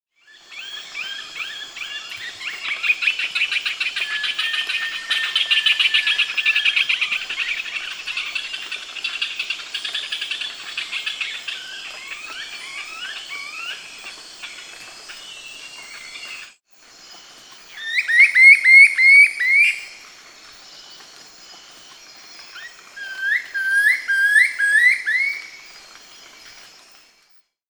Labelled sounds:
Northern Barred Woodcreeper (Dendrocolaptes sanctithomae)
- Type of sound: call, song
- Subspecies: colombianus
- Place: Playa de Oro, Esmeraldas Province, Ecuador
- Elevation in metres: 250
- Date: 2012-02-25 16:30
- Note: Response to playback. In primary forest